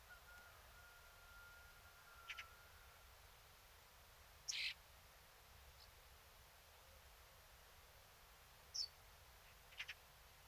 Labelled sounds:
Corn Bunting (Emberiza calandra)
- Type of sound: call